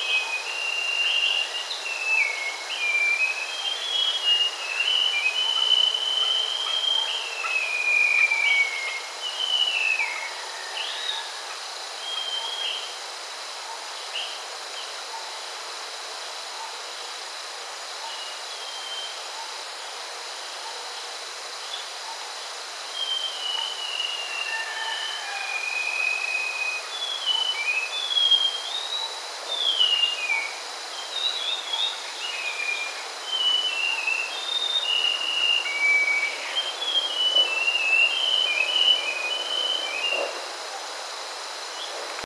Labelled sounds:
Black Shama (Copsychus cebuensis)
- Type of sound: song